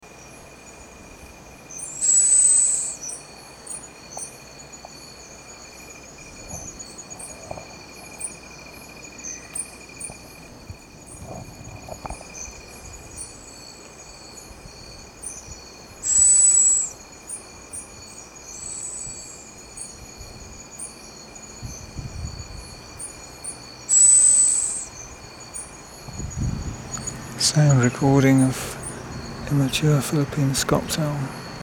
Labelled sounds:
Philippine Scops Owl (Otus megalotis)
- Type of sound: call
- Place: Subic Bay, Luzon, Philippines
- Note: Juvenile calling at night